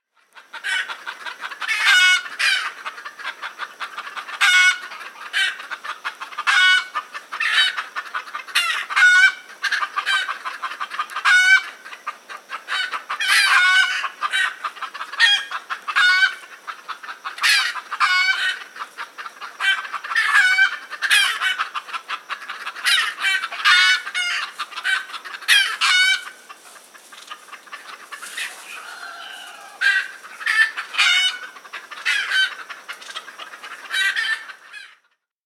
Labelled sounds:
Red Junglefowl (Gallus gallus)
- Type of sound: alarm call
- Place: Tambon Huai Mae Priang, Amphoe Kaeng Krachan, Chang Wat Phetchaburi, Thailand
- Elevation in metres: 170
- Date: 2016-04-13 16:30
- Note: Flock with with small chicks making alarm calls due to nearby Shikra (Accipiter badius). The chicks and some members of the flock remained completely frozen still while this calling was taking place